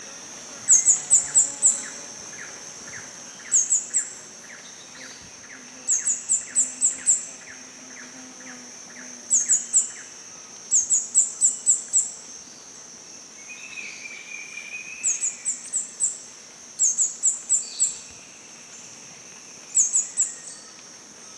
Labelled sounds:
White-chinned Sapphire (Chlorestes cyanus)
- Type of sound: song
- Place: Rio Grande area, Bolivar 100 -, Venezuela
- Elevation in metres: 400
- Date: 2002-07-23 06:30